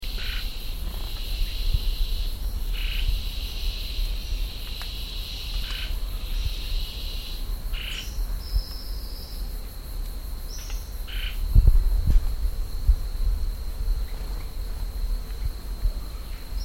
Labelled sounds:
Bronze-green Euphonia (Euphonia mesochrysa)
- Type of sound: call
- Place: Quebrada Mishquiyacu, Moyobamba, Peru
- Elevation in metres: 1600
- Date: 2013-05-22